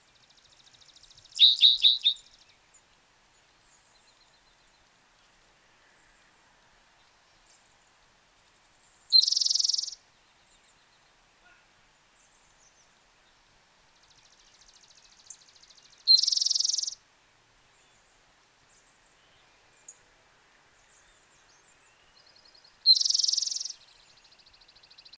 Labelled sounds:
Spotted Towhee (Pipilo maculatus)
- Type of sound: song